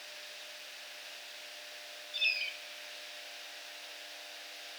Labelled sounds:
European Golden Plover (Pluvialis apricaria)
- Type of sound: flight call, nocturnal flight call
- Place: Aljarafe (near Sanlúcar la Mayor), Sevilla, Andalucía, Spain
- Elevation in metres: 140
- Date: 2023-11-23 02:30